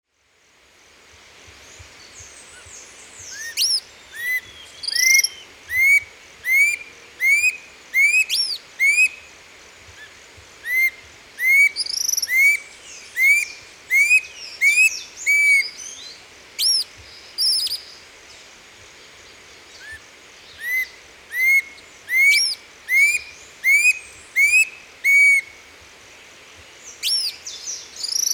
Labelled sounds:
Grey-hooded Attila (Attila rufus)
- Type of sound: song
- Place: Reserva Biológica do Tinguá, Nova Iguaçu, RJ, Brazil
- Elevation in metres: 90
- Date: 2018-12-13 07:30